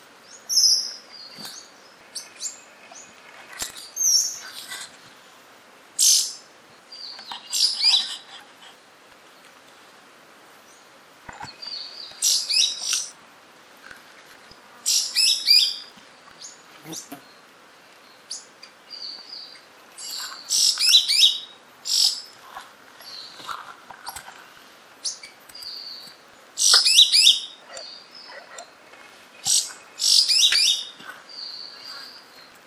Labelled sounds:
Yellow-green Grosbeak (Caryothraustes canadensis)
- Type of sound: song
- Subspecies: brasiliensis
- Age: adult
- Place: Reserva Natural da Vale - Linhares, Espirito Santo, Brazil
- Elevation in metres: 70
- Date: 2019-10-18 7:55